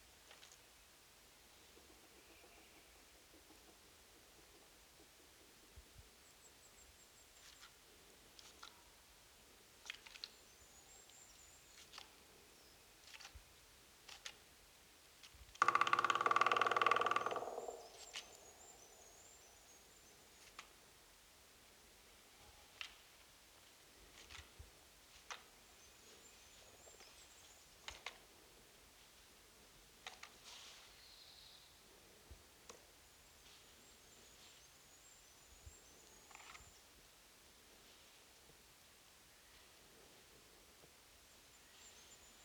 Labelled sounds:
Black Woodpecker (Dryocopus martius)